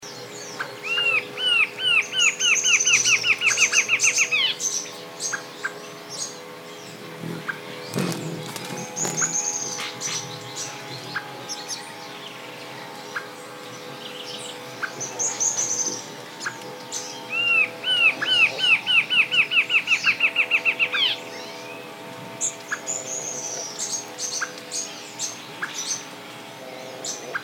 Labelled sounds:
Rufous-capped Antshrike (Thamnophilus ruficapillus)
- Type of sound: song
- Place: Pico da Caledônia, Nova Friburgo, RJ, Brazil
- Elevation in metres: 1800
- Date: 2014-09-28 09:30
- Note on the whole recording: Bird perched in windbreak trees in residential neighborhood along roadside on way up to Pico. Signal amplified several dB, and noise below 100 Hz filtered